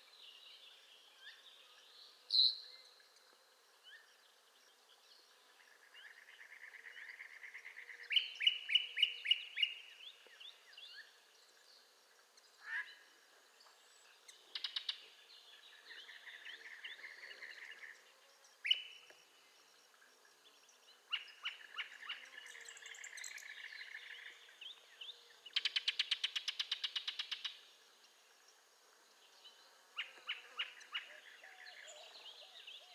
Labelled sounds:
Yellow-breasted Chat (Icteria virens)
- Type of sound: song